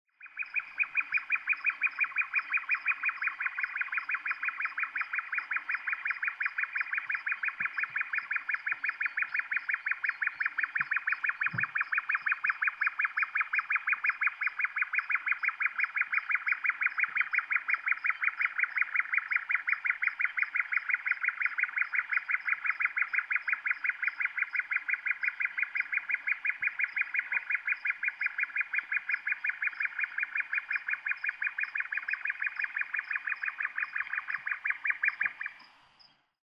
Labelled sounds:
Slender-tailed Nightjar (Caprimulgus clarus)
- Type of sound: song
- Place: Bilen Lodge area, Ethiopia
- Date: 2015-12-07 5:30